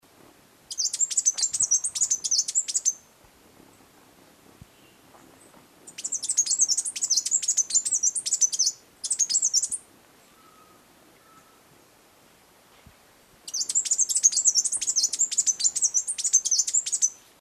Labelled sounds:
Blue-backed Conebill (Conirostrum sitticolor)
- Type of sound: song
- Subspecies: sitticolor
- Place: Yanacocha Reserve, Pichincha, Ecuador
- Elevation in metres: 3500
- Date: 2008-07-13 10:20
- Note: Wing noise from a hummingbird in the background